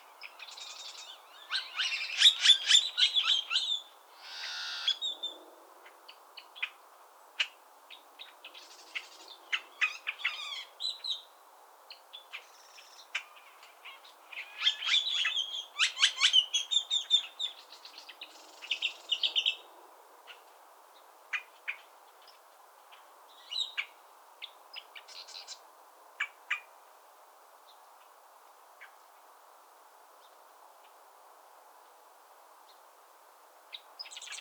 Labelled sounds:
Great-tailed Grackle (Quiscalus mexicanus)